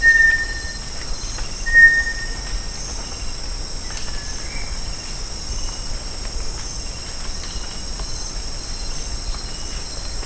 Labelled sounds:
Bartlett's Tinamou (Crypturellus bartletti)
- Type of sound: song